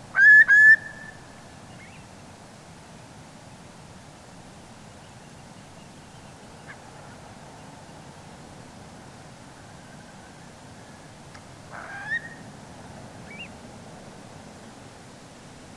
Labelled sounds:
Eurasian Curlew (Numenius arquata)
- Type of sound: nocturnal flight call